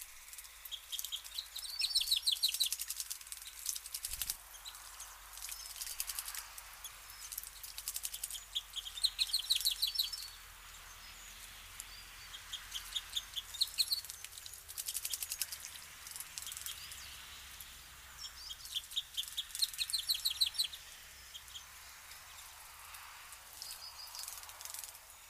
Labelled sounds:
Red Crossbill (Loxia curvirostra)